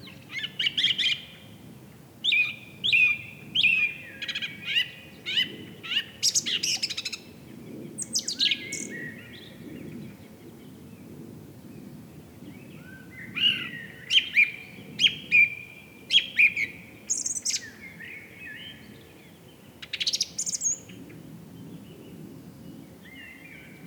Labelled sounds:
Song Thrush (Turdus philomelos)
- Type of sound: song